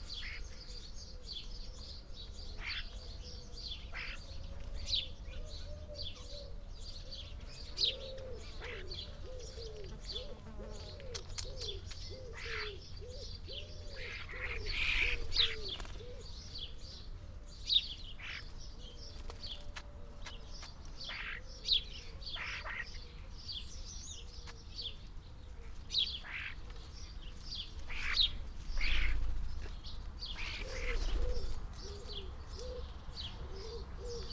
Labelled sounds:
Common Starling (Sturnus vulgaris)